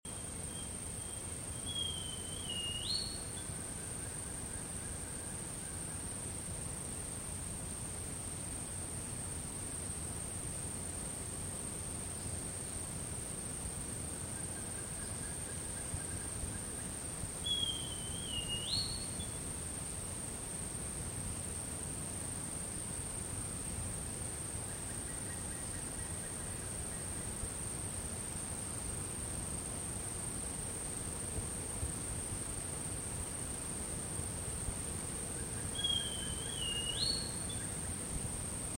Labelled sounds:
Guianan Schiffornis (Schiffornis olivacea)
- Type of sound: song
- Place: Rio Grande, Sierra de Imataca, Bolivar, Venezuela
- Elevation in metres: 290
- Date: 1984-04-05